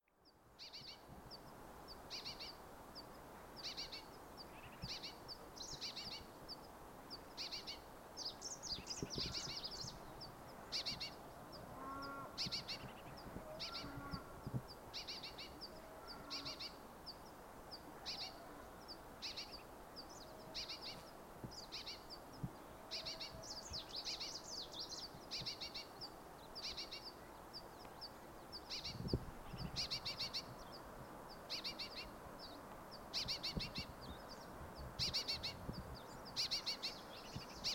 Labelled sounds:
Plain Mountain Finch (Leucosticte nemoricola)
- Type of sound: call?
- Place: Tyup, Issyk-Kul Region, Kyrgyzstan
- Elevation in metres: 2300
- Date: 2019-07-31 07:00
- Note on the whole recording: Bird calling (? - I am unsure if this could represent the song instead) from top of larch tree on slope above village. Also Greenish Warbler singing